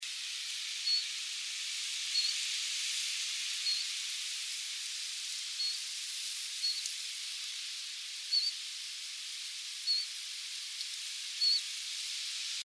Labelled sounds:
Common Chiffchaff (Phylloscopus collybita)
- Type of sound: call
- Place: Kizil Agash NP, Azerbaijan
- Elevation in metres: -30
- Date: 2022-03-04 10:00
- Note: posible spp. tristis